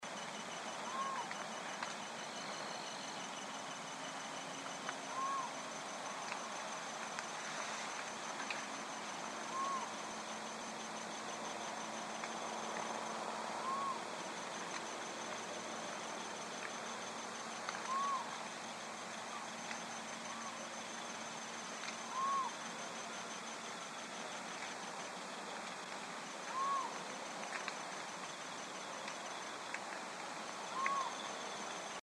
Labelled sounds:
Collared Forest Falcon (Micrastur semitorquatus)
- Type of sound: song
- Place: Rio Guarapó, Cesário Lange, São Paulo, Brazil
- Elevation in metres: 524
- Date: 2021-05-06 6:05